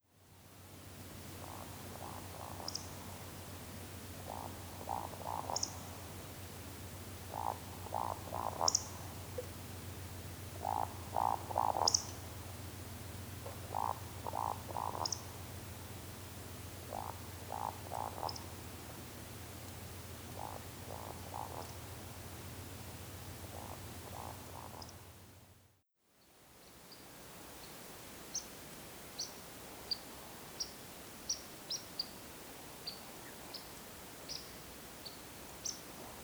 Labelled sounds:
Eurasian Woodcock (Scolopax rusticola)
- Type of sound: song
- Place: Väänikvere, Tartu, Tartu maakond, Estonia
- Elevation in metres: 50
- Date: 2020-03-31 06:00